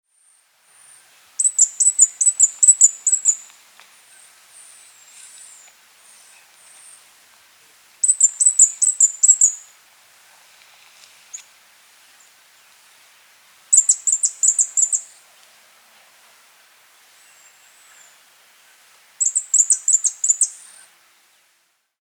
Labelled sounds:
Fire-breasted Flowerpecker (Dicaeum ignipectus)
- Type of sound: song
- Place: Dochu La, Bhutan
- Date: 2003-04-07